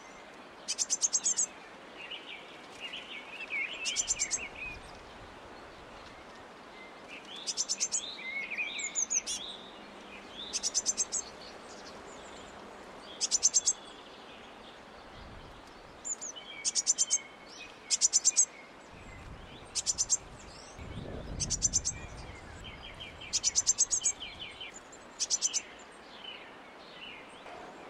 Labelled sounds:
Eurasian Blue Tit (Cyanistes caeruleus)
- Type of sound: call
- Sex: male
- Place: Théville, Manche, Normandie, France
- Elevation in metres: 70
- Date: 2018-04-23 20:00